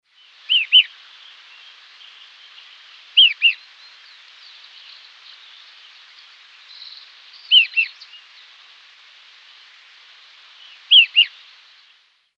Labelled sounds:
Chilean Elaenia (Elaenia chilensis)
- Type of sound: song
- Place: PN Lago Puelo, Chubut, Argentina